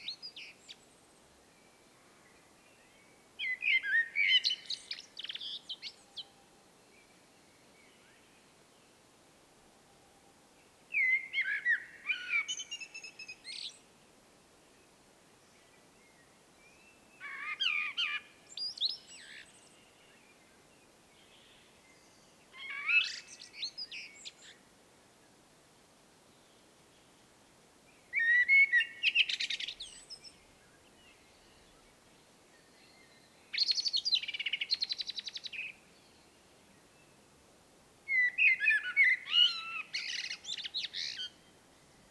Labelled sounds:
Common Blackbird (Turdus merula)
- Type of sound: song